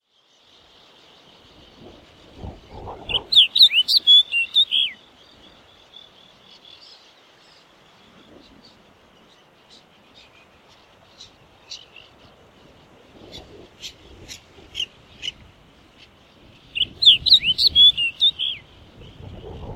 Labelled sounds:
Snow Bunting (Plectrophenax nivalis)
- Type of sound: song
- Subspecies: townsendi
- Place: St. Paul Island, Alaska, United States
- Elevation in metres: 4
- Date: 2012-06-17 9:50
- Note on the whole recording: Natural intervals. Same individual as in XC104581